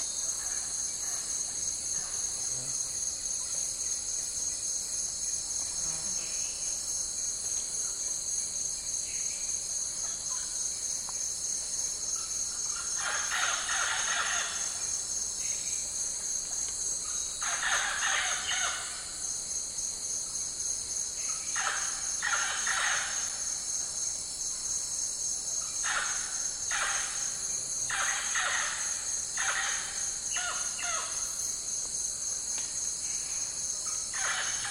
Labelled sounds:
Southern Mealy Amazon (Amazona farinosa)